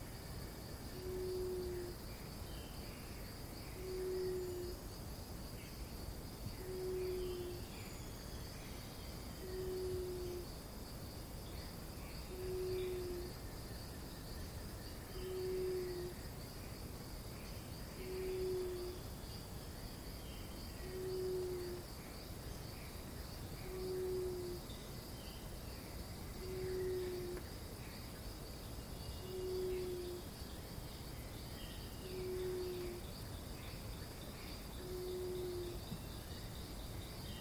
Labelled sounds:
Ruddy Quail-Dove (Geotrygon montana)
- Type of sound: song